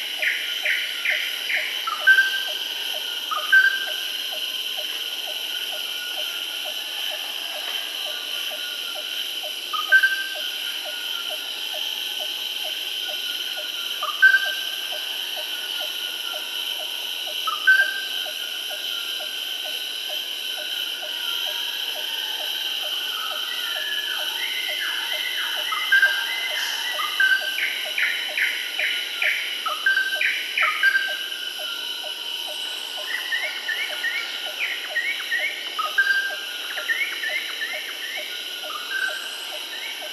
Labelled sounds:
Greater Racket-tailed Drongo (Dicrurus paradiseus)
- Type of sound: song